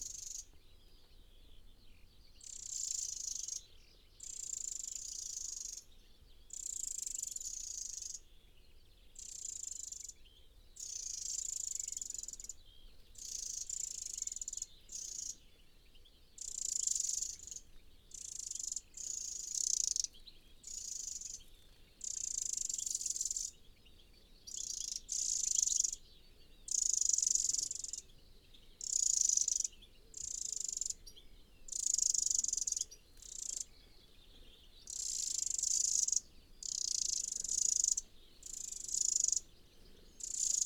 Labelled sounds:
Eurasian Wren (Troglodytes troglodytes)
- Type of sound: call
- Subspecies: troglodytes
- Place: Ryedale District (near West Heslerton), North Yorkshire, England, United Kingdom
- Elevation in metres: 160
- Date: 2018-07-04 05:45
- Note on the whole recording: Wren call ... not filtered ... parabolic ... background noise ... up to four birds calling